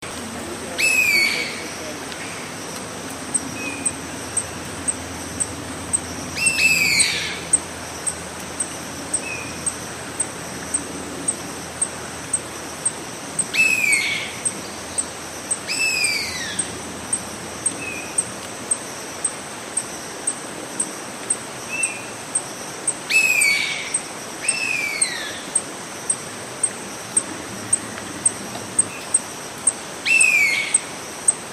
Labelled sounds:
Indian Pitta (Pitta brachyura)
- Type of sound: call
- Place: Ghodaghodi Lake Area, Community forest Magi, Nepal
- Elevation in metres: 200
- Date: 2015-07-23 10:00